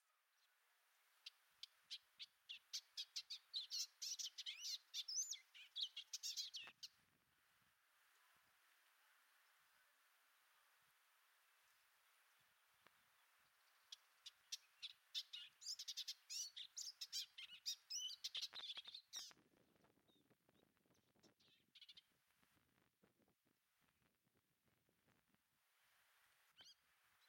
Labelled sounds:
Western Olivaceous Warbler (Iduna opaca)
- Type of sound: call, song
- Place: Ndayane area, Thiès, Senegal
- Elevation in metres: 2
- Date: 2015-03-14 16:30
- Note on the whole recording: Migrant or wintering bird singing in a garden while feeding intermittently